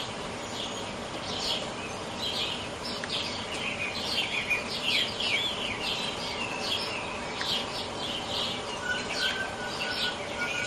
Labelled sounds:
Song Thrush (Turdus philomelos)
- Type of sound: song